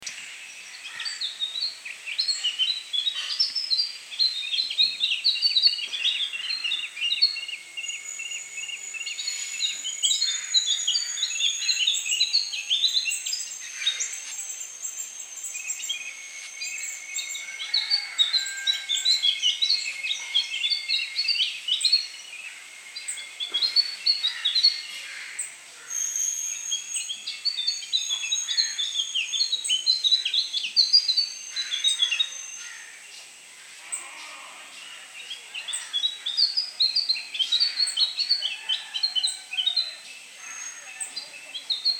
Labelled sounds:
Olive Sunbird (Cyanomitra olivacea)
- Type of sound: song
- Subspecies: granti
- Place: Wete, North Pemba Region, Tanzania
- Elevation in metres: 10
- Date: 2017-10-20 06:23